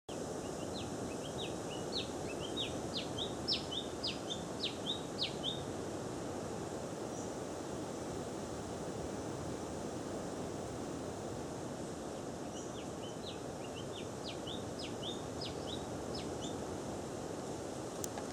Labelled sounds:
Fairy Gerygone (Gerygone palpebrosa)
- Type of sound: song
- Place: Palm Cove, Queensland, Australia
- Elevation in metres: 10
- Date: 2014-10-03 10:00